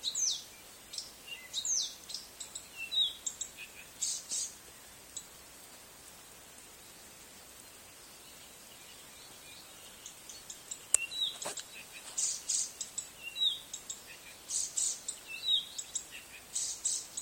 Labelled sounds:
Blyth's Reed Warbler (Acrocephalus dumetorum)
- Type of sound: song